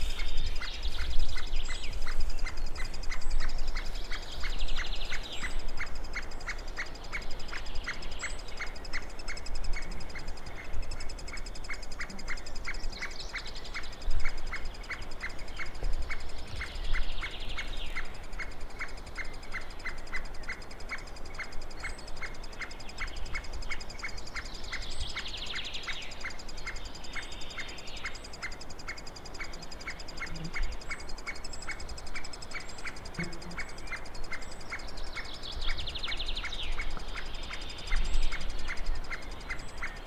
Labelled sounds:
Eurasian Three-toed Woodpecker (Picoides tridactylus)
- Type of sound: alarm call, begging call
- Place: Gmina Komańcza, sanocki, Województwo podkarpackie, Poland
- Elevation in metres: 550
- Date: 2018-06-27 18:00